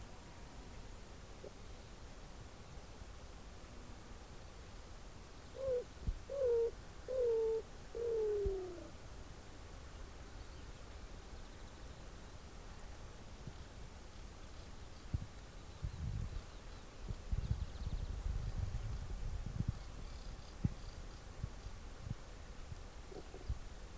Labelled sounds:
Greater Roadrunner (Geococcyx californianus)
- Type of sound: song